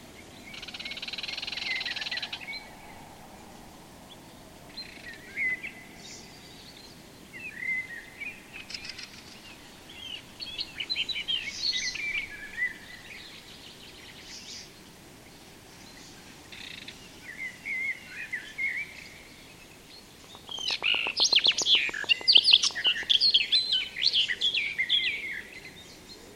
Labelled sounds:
Barred Warbler (Curruca nisoria)
- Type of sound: alarm call, song, wing clapping
- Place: Kökar, Archipelago, Finland
- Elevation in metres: 0
- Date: 2017-07-02 11:00